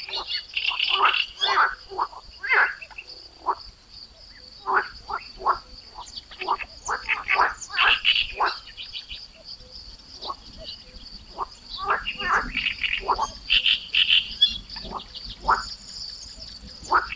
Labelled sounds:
Great Reed Warbler (Acrocephalus arundinaceus)
- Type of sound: song